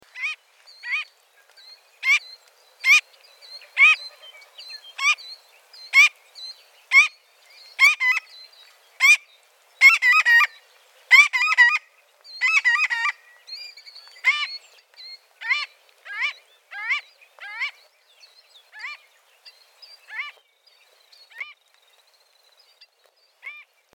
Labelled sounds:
Marbled Godwit (Limosa fedoa)
- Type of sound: call
- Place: Clay County, Minnesota, United States
- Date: 2007-06-13 19:10
- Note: Alarm calls as a bird flew over my head and out into a field